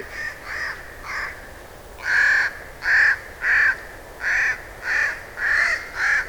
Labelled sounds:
Hispaniolan Palm Crow (Corvus palmarum)
- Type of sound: call
- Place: Alcoa Road near the old bauxite mine, Dominican Republic
- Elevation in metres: 1300
- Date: 2013-11-01 10:29
- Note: Hispaniolan Palm-crows heard and seen along the side of the road a few hundred meters west of the old bauxite mine at the top of the Alcoa Road. Initially we heard the birds calling naturally, but then we played a recording and the birds approached more closely. Seen well and photographed in an area with pinus occidentalis. Modifications: cropped at the end and amplified by a factor of two. Equipment: Olympus LS-10 equipped with a Sennheiser MKE-400 short shotgun microphone